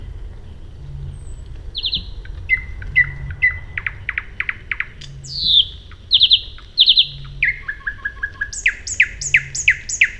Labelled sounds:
Thrush Nightingale (Luscinia luscinia)
- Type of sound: song
- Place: Dalbyviken, Uppsala, Uppsala län, Sweden
- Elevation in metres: 20
- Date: 2019-05-25 23:00